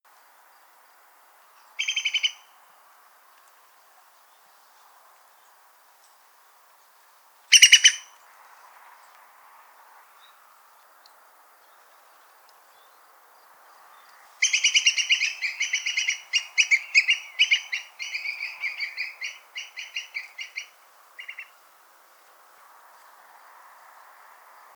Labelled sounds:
Iberian Green Woodpecker (Picus sharpei)
- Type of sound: song
- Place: Alt Empordà (near Castelló d'Empúries), Girona, Catalunya, Spain
- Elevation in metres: 0
- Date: 2019-08-16 08:39